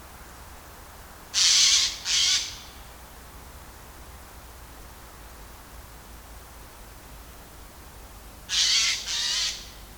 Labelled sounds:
Eurasian Jay (Garrulus glandarius)
- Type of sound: call
- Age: adult
- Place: Gmina Mosina, Poznański, Wielkopolskie, Poland
- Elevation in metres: 70
- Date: 2020-10-25 10:00